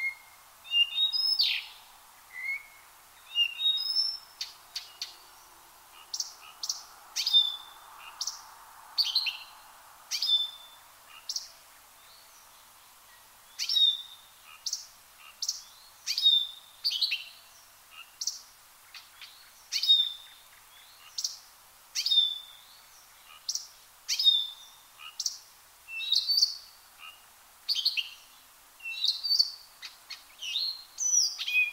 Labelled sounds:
Blyth's Reed Warbler (Acrocephalus dumetorum)